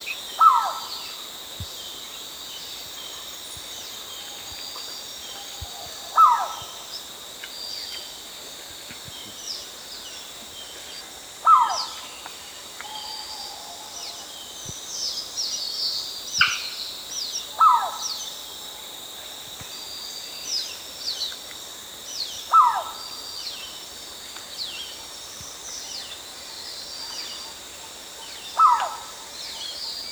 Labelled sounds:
Bornean Banded Pitta (Hydrornis schwaneri)
- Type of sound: song
- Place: Danum Valley Field Centre, Danum Valley, Sabah, Borneo, Malaysia
- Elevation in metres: 600
- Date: 2009-07-21 13:00